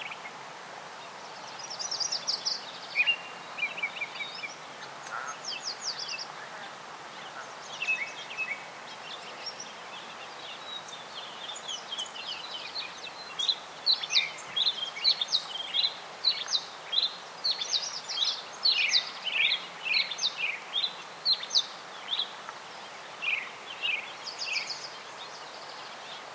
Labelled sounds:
Black Thrush (Turdus infuscatus)
- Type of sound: song
- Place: Manzanillo, Villa Aldama, Veracruz, Mexico
- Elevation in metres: 2400
- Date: 2017-03-30 07:15